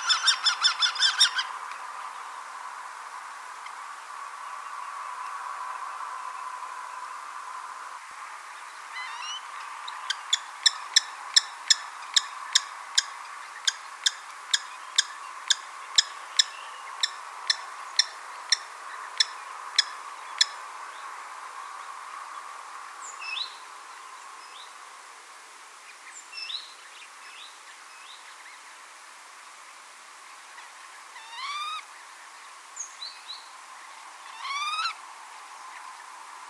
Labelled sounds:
Common Kestrel (Falco tinnunculus)